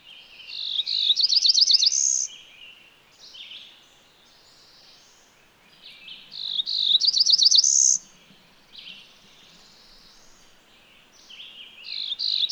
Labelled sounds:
Cerulean Warbler (Setophaga cerulea)
- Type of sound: song